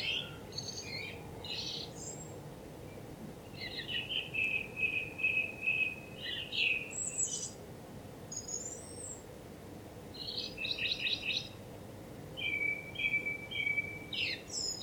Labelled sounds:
Song Thrush (Turdus philomelos)
- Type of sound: song